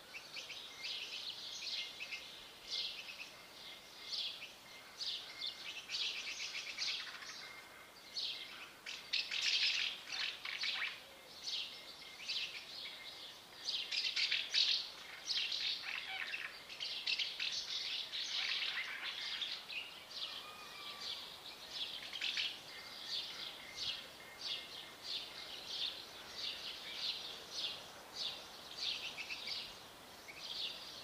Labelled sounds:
Common House Martin (Delichon urbicum)
- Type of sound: song